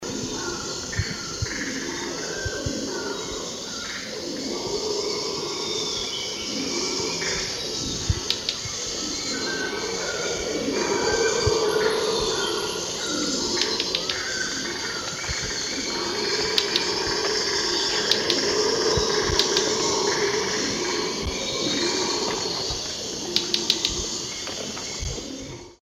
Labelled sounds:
Green-and-rufous Kingfisher (Chloroceryle inda)
- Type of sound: alarm
- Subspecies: inda
- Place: Sucumbíos: 'Sacha Lodge', n bank Río Napo, Ecuador
- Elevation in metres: 230
- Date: 2003-04-08 06:35